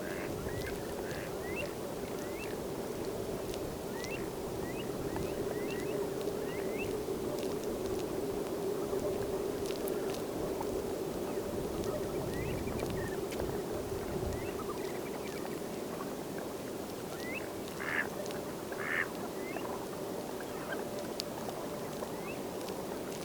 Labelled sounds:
Mallard (Anas platyrhynchos)
- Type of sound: call